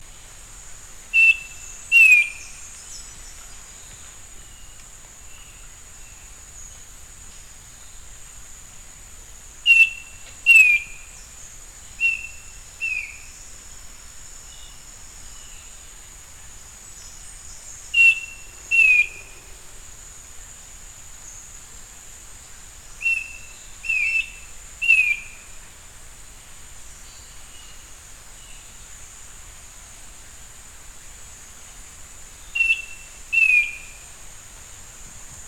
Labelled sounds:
Chestnut-backed Antbird (Poliocrania exsul)
- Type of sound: song
- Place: Silanche reserve, Pichincha, Ecuador
- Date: 2006-02-25 11:00
- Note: ID certainty 100%. (Archiv. tape 195 side A track 28 seq. B)